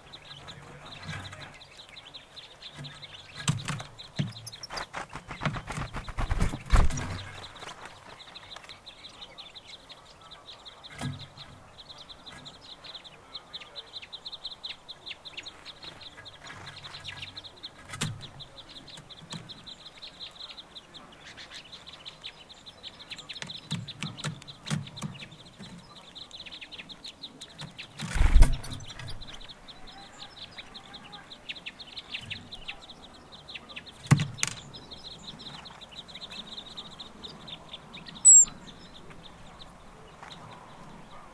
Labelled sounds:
Red Crossbill (Loxia curvirostra)